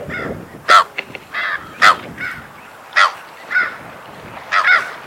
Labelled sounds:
Slender-billed Gull (Chroicocephalus genei)
- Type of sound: call
- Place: Hyères, Var, Provence-Alpes-Côte d'Azur, France
- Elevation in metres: 0
- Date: 2017-04-27 18:30